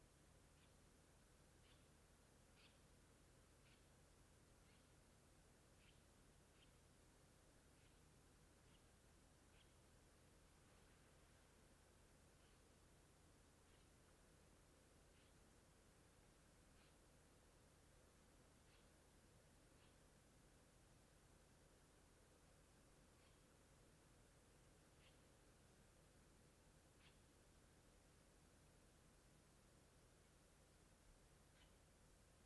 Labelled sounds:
Common Snipe (Gallinago gallinago)
- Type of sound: nocturnal flight call
- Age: adult
- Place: Kinloch, Isle of Rum, Scotland, United Kingdom
- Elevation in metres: 10
- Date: 2021-03-20 23:10